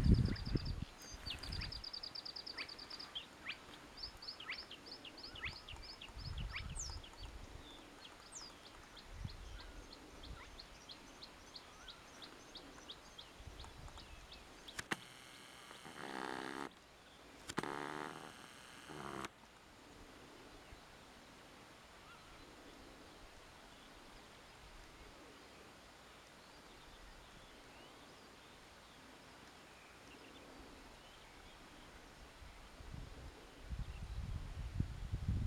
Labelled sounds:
Bluethroat (Luscinia svecica)
- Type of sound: song